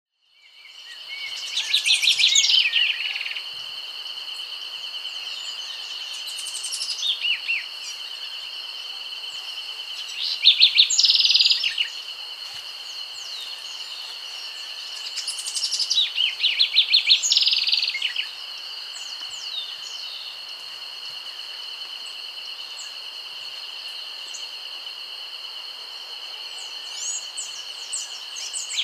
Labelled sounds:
House Wren (Troglodytes aedon)
- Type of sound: song
- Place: Finca Agroturistica Dulima, LLanitos, Ibague, Tolima, Colombia
- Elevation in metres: 1700
- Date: 2021-09-25 06:27